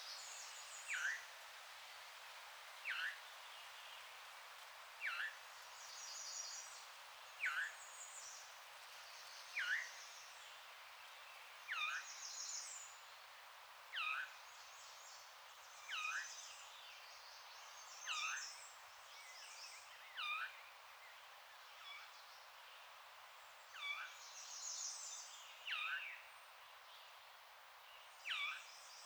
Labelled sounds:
Veery (Catharus fuscescens)
- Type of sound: call